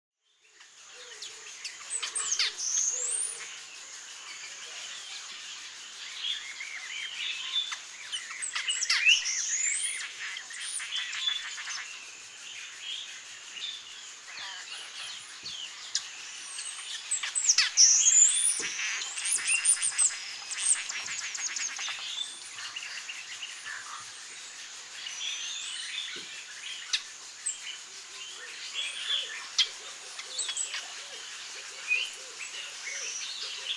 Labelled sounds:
Southern Brown-throated Weaver (Ploceus xanthopterus)
- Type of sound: call, song
- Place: Shakawe River Lodge area, Botswana
- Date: 2016-11-20 16:00